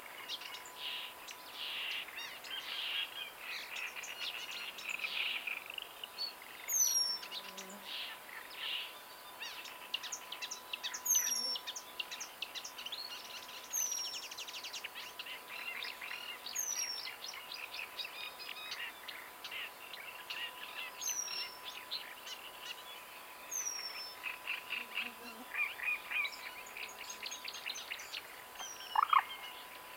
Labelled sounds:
Eurasian Penduline Tit (Remiz pendulinus)
- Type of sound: call
- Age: adult
- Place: Dubrava, Brescki rajon, Brest Region, Belarus
- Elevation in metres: 160
- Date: 2023-05-31 09:29
- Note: Mystery. A call in reeds on 29th second of the recording. What do you think who it might be?